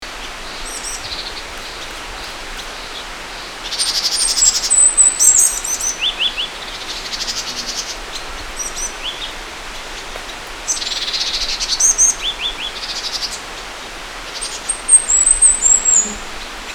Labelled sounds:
Yellow-cheeked Tit (Machlolophus spilonotus)
- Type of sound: call, song
- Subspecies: rex
- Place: Emei Feng, Fujian, China
- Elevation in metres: 950
- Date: 2014-06-16 08:30